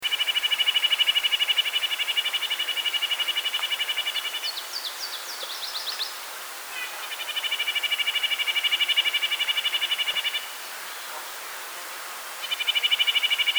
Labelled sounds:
Red-breasted Nuthatch (Sitta canadensis)
- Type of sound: song
- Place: Keenes Horse Camp/ Muddy Meadows Area, Skamania County, Washington, United States
- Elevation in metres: 1300
- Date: 2015-06-18 08:35